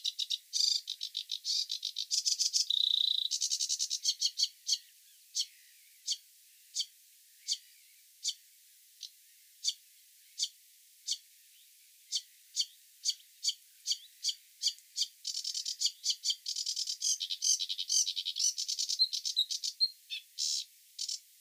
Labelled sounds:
Marsh Warbler (Acrocephalus palustris)
- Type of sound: song